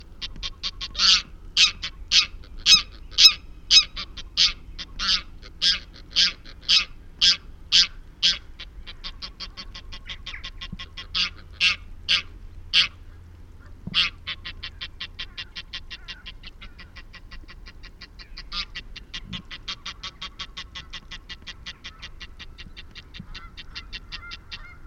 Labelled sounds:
Greylag Goose (Anser anser)
- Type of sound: Mating call?
- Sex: female, male
- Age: adult
- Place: Hålanda, Ale Municipality, Västra Götaland County, Sweden
- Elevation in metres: 50
- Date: 2020-03-16 18:30
- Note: The same two individuals as in XC535441 but a shorter, unfiltered recording